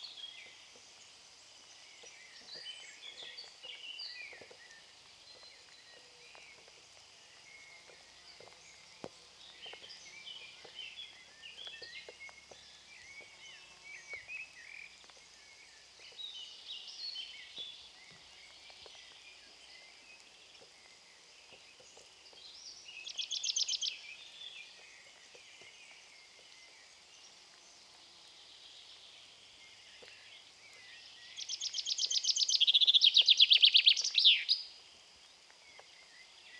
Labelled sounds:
Common Chaffinch (Fringilla coelebs)
- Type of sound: song